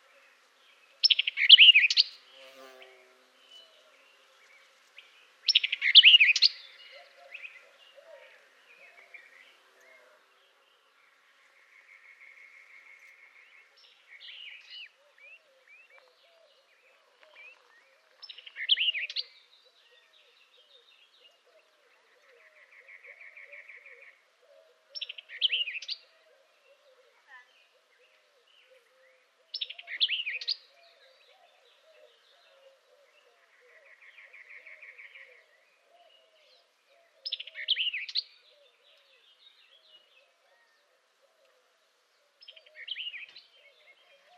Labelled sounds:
White-eyed Vireo (Vireo griseus)
- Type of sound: song